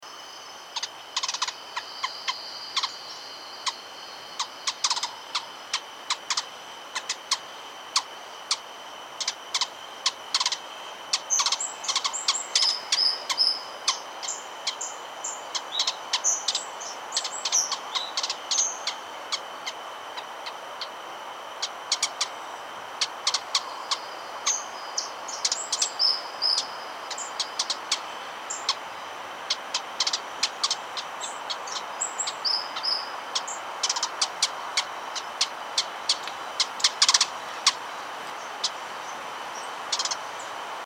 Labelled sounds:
Rufous-tailed Hummingbird (Amazilia tzacatl)
- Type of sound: call
- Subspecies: tzacatl
- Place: Arenal Volcano NP (Observatory Lodge), Alajuela, Costa Rica
- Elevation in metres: 750
- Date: 2019-02-03